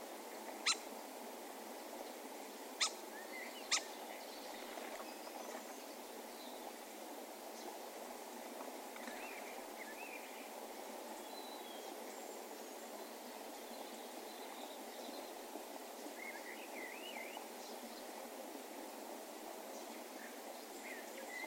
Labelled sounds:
Common Starling (Sturnus vulgaris)